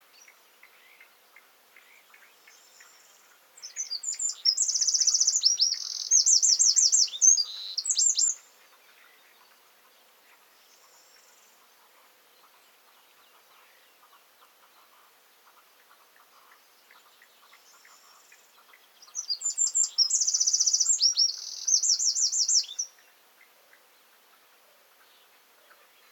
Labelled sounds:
Eurasian Wren (Troglodytes troglodytes)
- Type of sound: song
- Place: Valle del Guadiato (near Villaviciosa de Córdoba), Córdoba, Andalucía, Spain
- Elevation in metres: 320
- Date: 2019-05-20